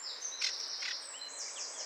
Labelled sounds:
Eurasian Reed Warbler (Acrocephalus scirpaceus)
- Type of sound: call, interaction calls, nasal call
- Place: Gif-sur-Yvette, Essonne, Île-de-France, France
- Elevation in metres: 70
- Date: 2020-06-20 05:00